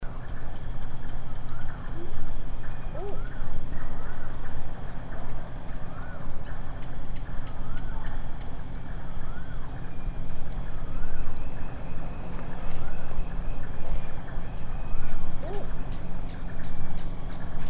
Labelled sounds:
Spotted Wood Owl (Strix seloputo)
- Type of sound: song
- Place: Ko Phra Thong Island Nature Resort, Thailand
- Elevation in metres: 10
- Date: 2016-02-18 06:05
- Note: Bird recorded from lodge grounds pre-dawn. Signal amplified several dB